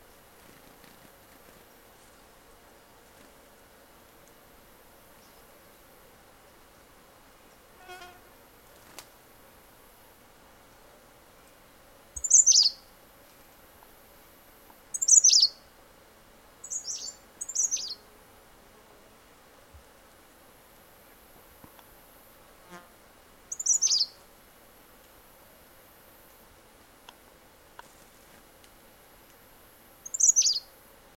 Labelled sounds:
Negros Leaf Warbler (Phylloscopus nigrorum)
- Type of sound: song